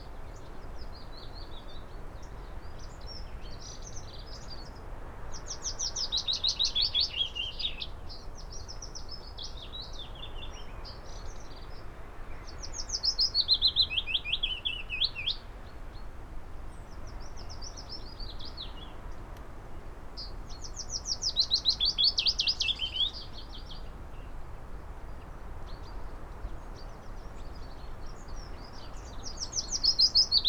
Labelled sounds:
Willow Warbler (Phylloscopus trochilus)
- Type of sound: song